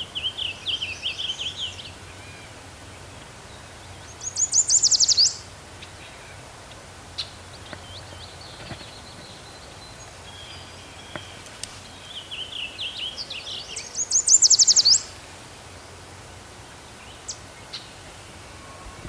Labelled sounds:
Blue Grosbeak (Passerina caerulea)
- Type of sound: song